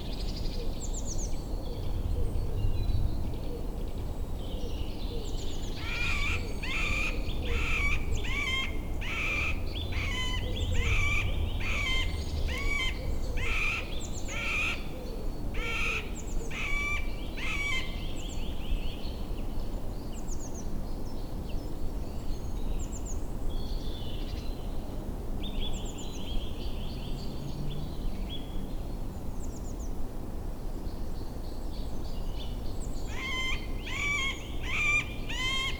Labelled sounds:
Middle Spotted Woodpecker (Dendrocoptes medius)
- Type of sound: song